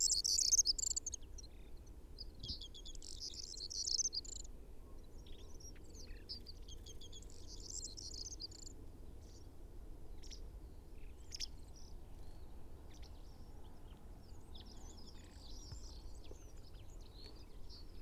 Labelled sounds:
Corn Bunting (Emberiza calandra)
- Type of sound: song
- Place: Ryedale District, (near West Lutton), North Yorkshire, England, United Kingdom
- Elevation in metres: 100
- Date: 2021-04-12 07:02